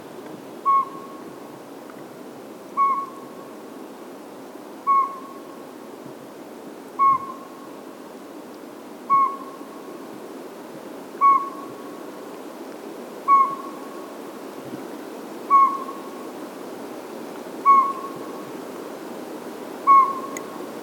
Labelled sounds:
Northern Pygmy Owl (Glaucidium californicum)
- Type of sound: song
- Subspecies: californicum
- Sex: male
- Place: Winston Springs, San Gabriel Mountains, Los Angeles County, California, United States
- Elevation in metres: 2000
- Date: 2020-02-12 18:19
- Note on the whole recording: Male toots heard at dusk on a steep north-facing slope with white fir, Jeffrey pine, canyon live oak, white alder, incense cedar, and sugar pine. Equipment: Sony PCM-M10, Sennheiser ME62, and a 22 inch Telinga parabola hand-held. Edits: trimmed and normalized to -3 dB